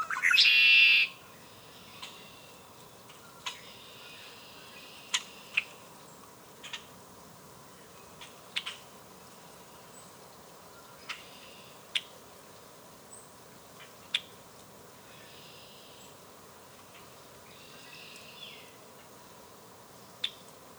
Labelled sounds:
Red-winged Blackbird (Agelaius phoeniceus)
- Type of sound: call